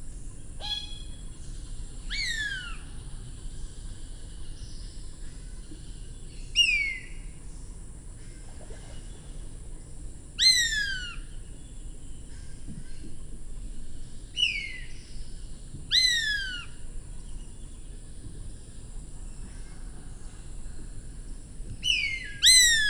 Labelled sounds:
Crane Hawk (Geranospiza caerulescens)
- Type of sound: call